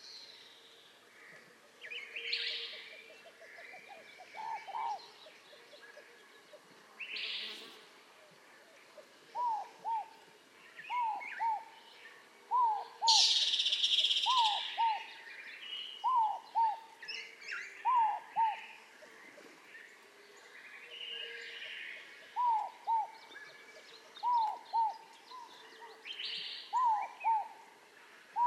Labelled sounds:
Inca Dove (Columbina inca)
- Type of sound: call, song
- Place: Minas Nuevas, Álamos, Sonora, Mexico
- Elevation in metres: 400
- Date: 2018-07-20 05:57
- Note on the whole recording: two birds; nearly constant very soft pup calls eventually ending with a more excited call, then some strong songs, with a few more pup series later, better after 1:39; a hard vocalization for me to record; (growl song--Pieplow); Arroyo Aguamarina